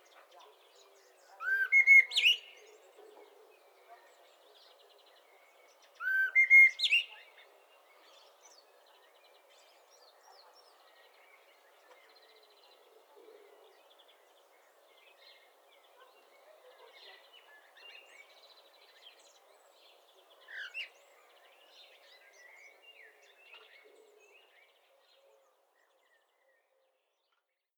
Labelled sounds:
Common Blackbird (Turdus merula)
- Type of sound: song